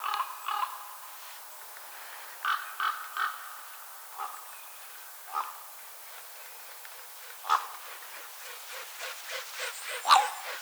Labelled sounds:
Northern Raven (Corvus corax)
- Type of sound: call, flight call
- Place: HhWald, (near Hofstetten), Landsberg/Lech, Upper Bavaria, Bavaria, Germany
- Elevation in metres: 700
- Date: 2023-01-14 08:10